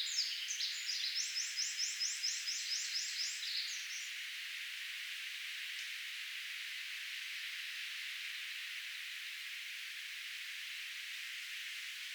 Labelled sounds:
Olive-backed Pipit (Anthus hodgsoni)
- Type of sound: song